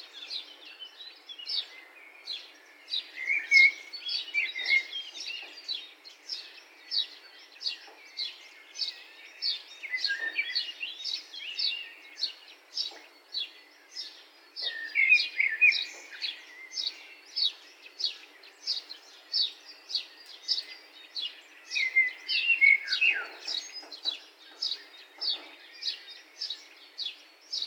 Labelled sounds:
House Sparrow (Passer domesticus)